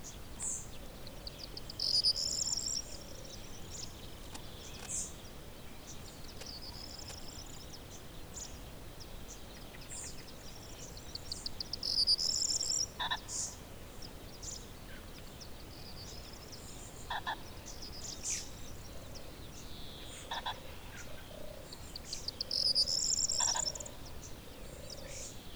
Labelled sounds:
Corn Bunting (Emberiza calandra)
- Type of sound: begging call, song
- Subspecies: calandra
- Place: Kosd, Vác District, Pest County, Hungary
- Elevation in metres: 160
- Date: 2014-06-23 06:20
- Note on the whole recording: Not modified. Early morning, shrubby pasture